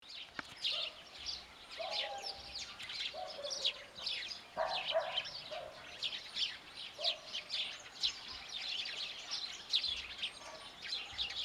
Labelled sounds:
Eurasian Tree Sparrow (Passer montanus)
- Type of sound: song
- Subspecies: montanus
- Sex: male
- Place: Toky, Pidvolochys'kyi district, Ternopil's'ka oblast, Ukraine
- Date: 2018-03-24 16:45